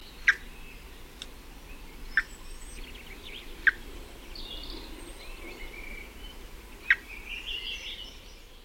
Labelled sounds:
Grey-headed Woodpecker (Picus canus)
- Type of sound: call
- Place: Toivakka, Jyväskylä, Central Finland, Finland
- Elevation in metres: 180
- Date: 2007-04-24 07:00